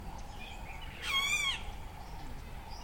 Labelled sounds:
Golden-tailed Woodpecker (Campethera abingoni)
- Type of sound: call
- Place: Manyoni, Singida, Tanzania
- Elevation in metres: 1400
- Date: 2014-08-28 07:05